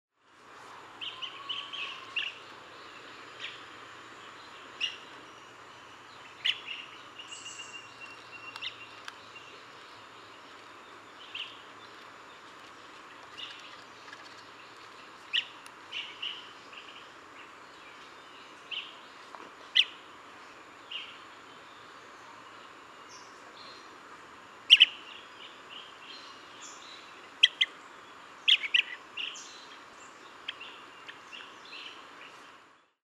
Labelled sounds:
Blue-tailed Bee-eater (Merops philippinus)
- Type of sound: call
- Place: Kitulgala tea plantations, Sri Lanka
- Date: 2016-03-21 17:00